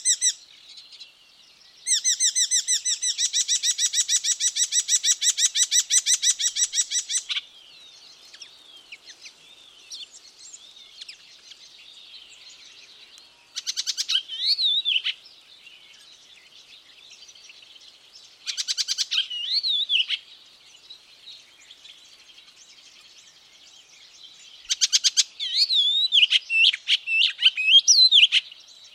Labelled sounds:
Icterine Warbler (Hippolais icterina)
- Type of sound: song